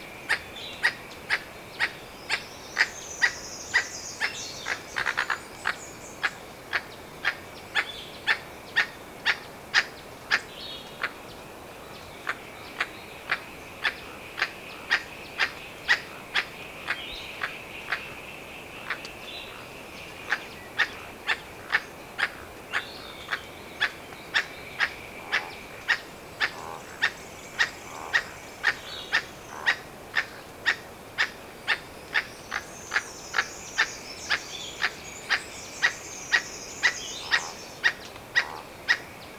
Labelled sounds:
White-throated Toucanet (Aulacorhynchus albivitta)